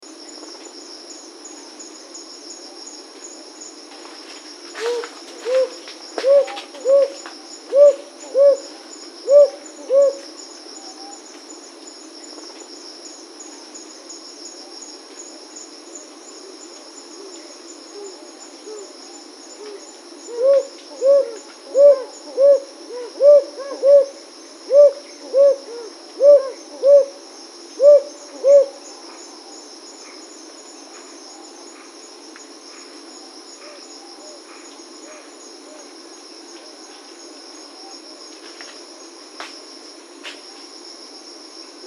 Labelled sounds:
Northern Boobook (Ninox japonica)
- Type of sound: song
- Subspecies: totogo
- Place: Ishigaki, Okinawa Prefecture, Japan
- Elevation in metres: 90
- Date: 2013-06-12 05:06
- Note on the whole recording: Response to playback - the same bird as on XC156338 and presumably its mate both calling